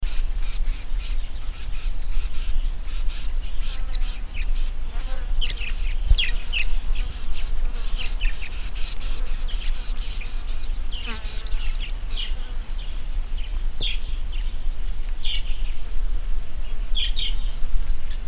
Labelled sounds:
Grey-headed Lovebird (Agapornis canus)
- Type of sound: begging call, call
- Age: adult, juvenile
- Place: Montagne des Français, Madagascar
- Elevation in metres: 320
- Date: 2021-05-08 07:40
- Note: Strange call, seemingly given by juvs begging from their parents. Fully fledged, and whole flock was flying around